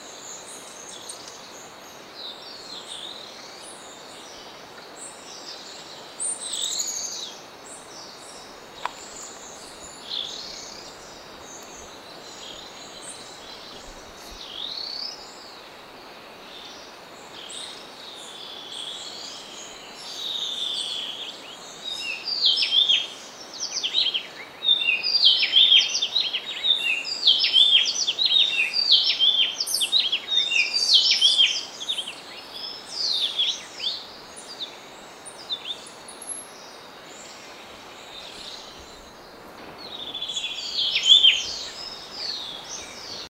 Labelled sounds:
Rufous-breasted Wren (Pheugopedius rutilus)